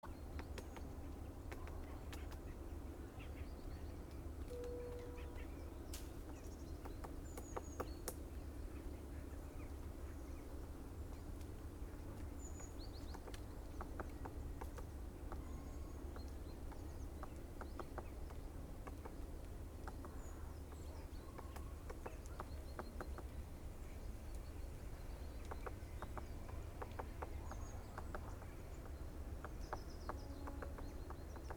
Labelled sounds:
White-backed Woodpecker (Dendrocopos leucotos)
- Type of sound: aft knock on willow
- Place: Novocheboksarsk, gorod Novocheboksarsk, Chuvashia, Russian Federation
- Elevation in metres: 50
- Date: 2013-09-22 08:00